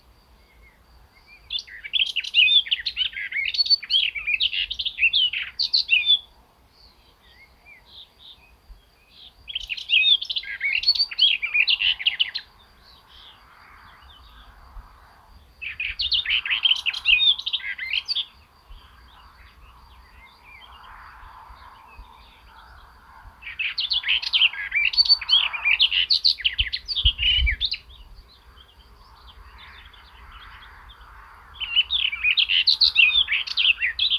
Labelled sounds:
Barred Warbler (Curruca nisoria)
- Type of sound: song